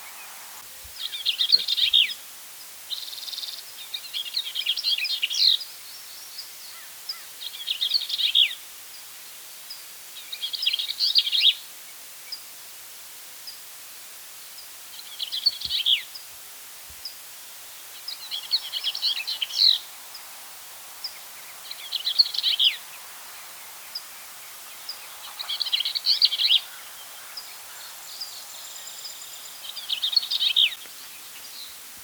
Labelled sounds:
Bell's Vireo (Vireo bellii)
- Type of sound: song